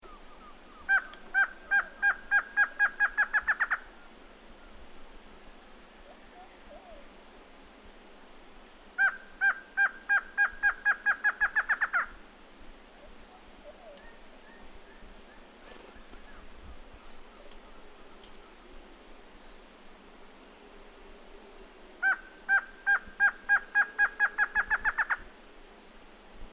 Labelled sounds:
Northern Slaty Antshrike (Thamnophilus punctatus)
- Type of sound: song
- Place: Saracá Taquera National Forest, State of Pará, Brazil
- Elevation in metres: 170
- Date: 2020-11-11 08:30